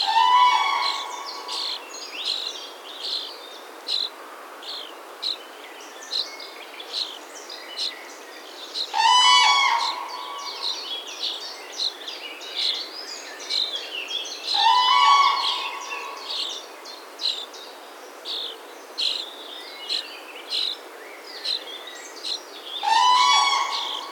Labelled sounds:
Common Crane (Grus grus)